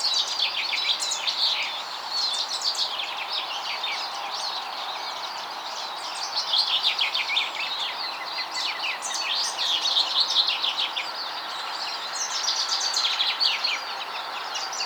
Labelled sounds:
Common Chaffinch (Fringilla coelebs)